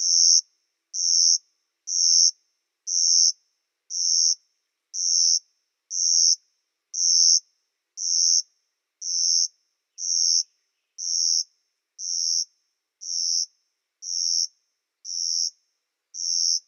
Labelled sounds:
Baikal Bush Warbler (Locustella davidi)
- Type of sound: song